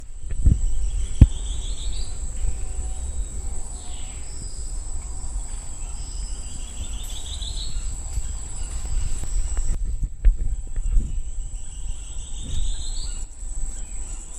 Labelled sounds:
Wedge-billed Woodcreeper (Glyphorynchus spirurus)
- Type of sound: song
- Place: Allpahuayo-Mishana Reserve, Loreto, Peru
- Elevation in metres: 100
- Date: 2006-10-11 10:00